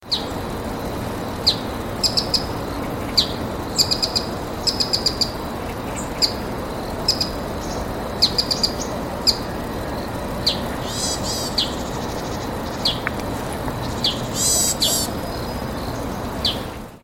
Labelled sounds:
Bull-headed Shrike (Lanius bucephalus)
- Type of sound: call
- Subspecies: bucephalus
- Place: Gung Dong, Daejeon, South Korea
- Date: 2011-09-27 07:35